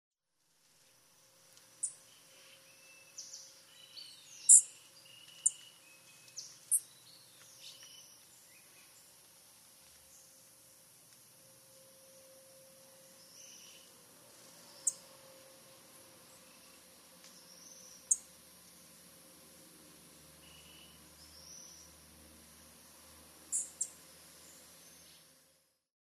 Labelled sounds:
Yellow-throated Bush Tanager (Chlorospingus flavigularis)
- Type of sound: call
- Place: Florencia road, Caquetá, Colombia
- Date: 2021-11-17 10:00